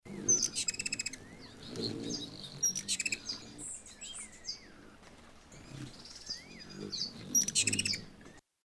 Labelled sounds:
Black-chinned Hummingbird (Archilochus alexandri)
- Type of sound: call
- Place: Portal, Arizona, United States
- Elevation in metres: 1400
- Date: 2009-08-03 18:22
- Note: three standard chase/interaction call at a food source (feeder); calls by an adult male